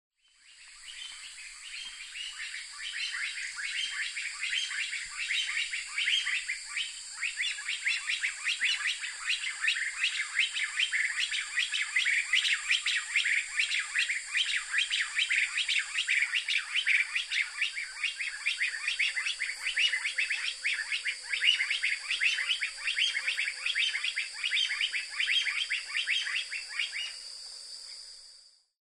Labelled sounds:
Stone Partridge (Ptilopachus petrosus)
- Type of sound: song
- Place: Mole National Park, Ghana
- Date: 2022-03-17 18:30